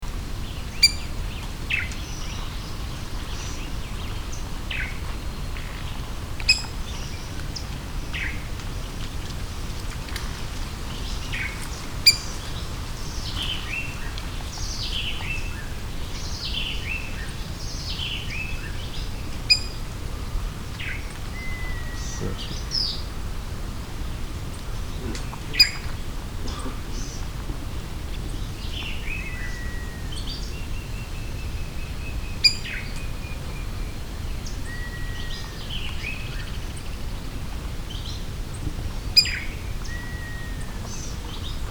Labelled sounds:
Golden Grosbeak (Pheucticus chrysogaster)
- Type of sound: call
- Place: Bosque de Pómac, north of Chiclayo, Lambayeque, Peru
- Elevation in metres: 200
- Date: 2008-08-01 7:30